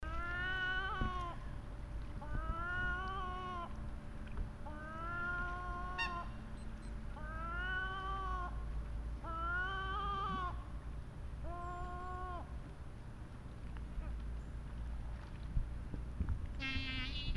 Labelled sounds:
Yellow-legged Gull (Larus michahellis)
- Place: Olsztyn, Olsztyn, Warmińsko-Mazurskie, Poland
- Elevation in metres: 100
- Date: 2020-09-02 09:00